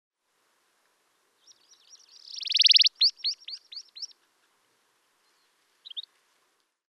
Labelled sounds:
Grey-backed Cisticola (Cisticola subruficapilla)
- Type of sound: song
- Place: Den Berg, Clanwilliam, Western Cape, South Africa
- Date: 2017-09-23 09:30
- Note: Short song